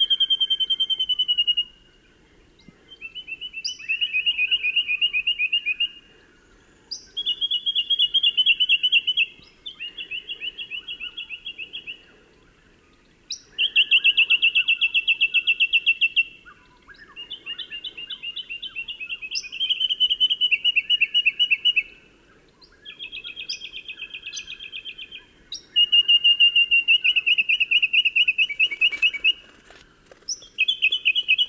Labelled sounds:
Jacky Winter (Microeca fascinans)
- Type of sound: song